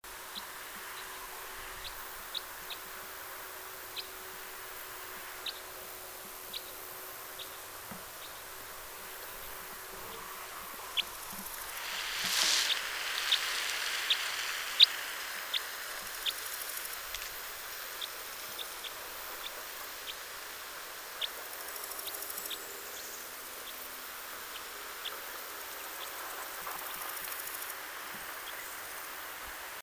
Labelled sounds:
Red Crossbill (Loxia curvirostra)
- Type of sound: flight call
- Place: Jarabina, Stará Ľubovňa, Prešov Region, Slovakia
- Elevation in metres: 750
- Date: 2010-09-23 11:00
- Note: I decide to separate recording of breeding birds from Carpathian Mountains in separate "Carpathian Spruce cohort" of birds with code "G" I prefer to name them as "cohorts" instead of "types". In the work of Magnus S Robb the birds has similar right arm with important marked "step" of sound as have e and d from B type reported mostly from around the Mediterranean Sea including L.c. poliogyna on the West but not Eastern L.c. guillemardi. From the same cohort is recording of bird: XC141520